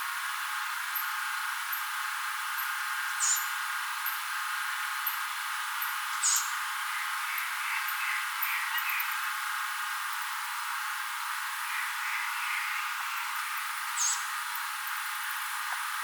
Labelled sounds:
Tawny Owl (Strix aluco)